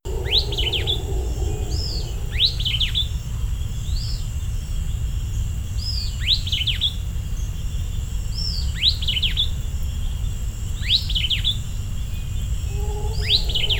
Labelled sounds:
Streaked Flycatcher (Myiodynastes maculatus)
- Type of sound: song
- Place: Finca Bayano (La Jagua Marsh), Panama
- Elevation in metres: 0
- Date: 2017-06-12 05:57